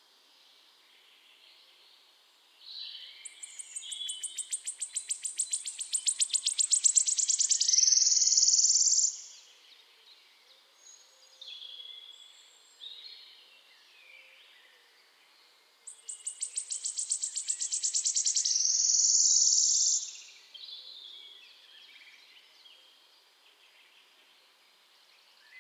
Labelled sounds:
Wood Warbler (Phylloscopus sibilatrix)
- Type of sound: song